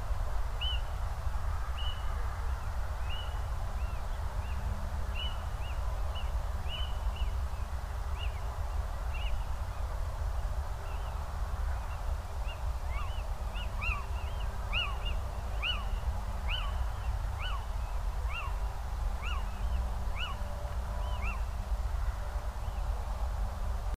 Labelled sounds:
Little Owl (Athene noctua)
- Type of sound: call